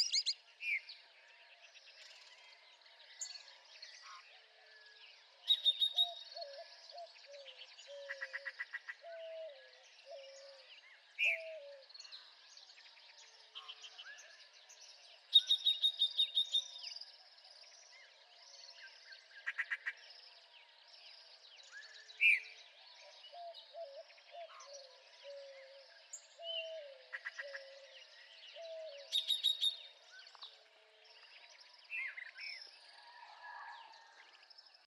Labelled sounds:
Yellow-breasted Chat (Icteria virens)
- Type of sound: song